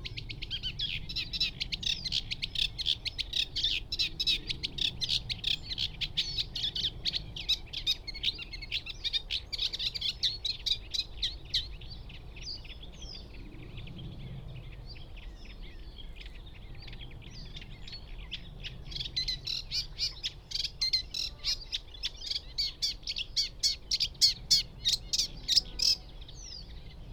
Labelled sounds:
Eurasian Reed Warbler (Acrocephalus scirpaceus)
- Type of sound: song